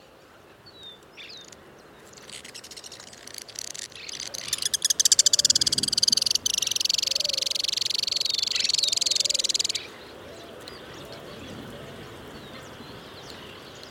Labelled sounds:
Short-billed Canastero (Asthenes baeri)
- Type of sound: call, song
- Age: adult
- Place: Barra do Quaraí, Rio Grande do Sul, Brazil
- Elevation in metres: 50
- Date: 2022-12-12 09:30